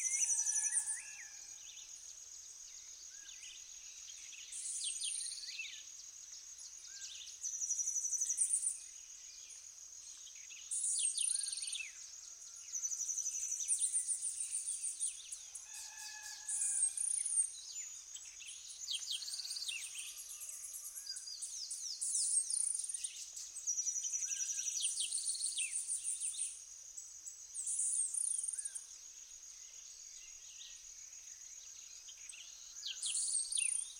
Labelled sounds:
Temminck's Seedeater (Sporophila falcirostris)
- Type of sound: song